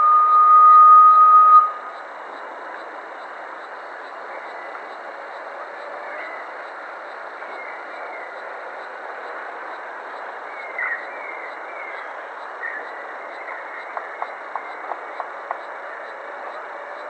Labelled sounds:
Black-crowned Pitta (Erythropitta ussheri)
- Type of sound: song